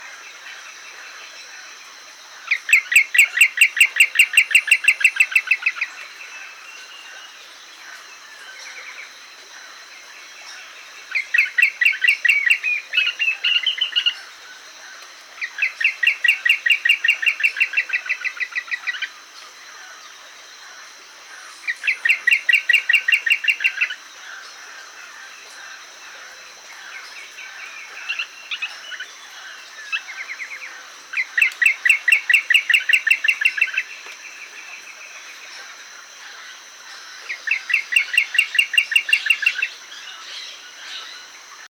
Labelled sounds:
Dusky Antbird (Cercomacroides tyrannina)
- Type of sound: song